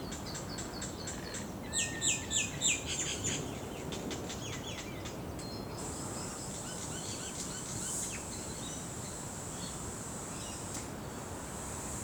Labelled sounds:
Common Myna (Acridotheres tristis)